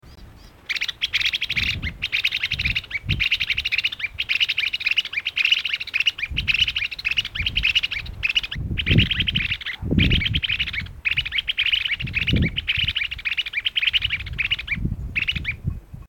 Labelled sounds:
Greater Wagtail-Tyrant (Stigmatura budytoides)
- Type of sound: song
- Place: Lagoa do Finado Doutor Átila -Pão de Açúcar-Alagoas -Brasil, Brazil
- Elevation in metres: 70
- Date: 2012-10-04 07:00